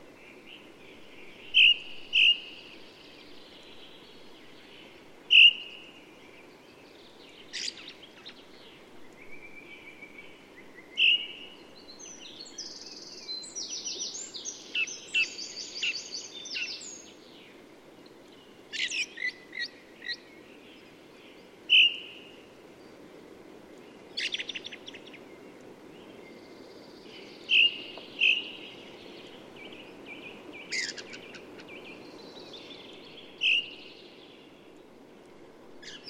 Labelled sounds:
Ring Ouzel (Turdus torquatus)
- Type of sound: song